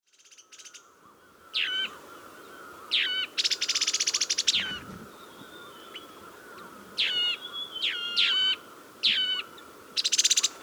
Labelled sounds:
White-breasted Parrotbill (Psittiparus ruficeps)
- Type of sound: call
- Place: Lama Camp, near Eaglenest WLS, Arunachal Pradesh, India
- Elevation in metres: 2400
- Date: 2019-04-22 16:00